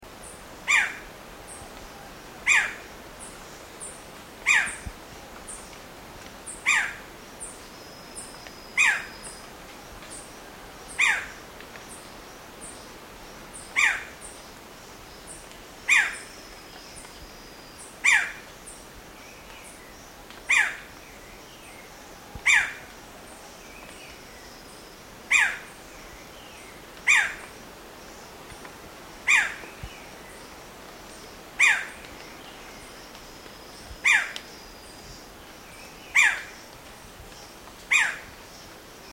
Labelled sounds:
Barred Forest Falcon (Micrastur ruficollis)
- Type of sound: call
- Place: Las Minas (Caribbean), Cocle Province, Panama
- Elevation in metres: 1000
- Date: 2009-03-31 10:00